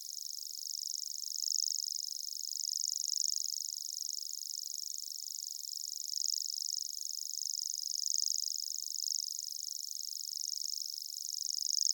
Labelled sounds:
Common Grasshopper Warbler (Locustella naevia)
- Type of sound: song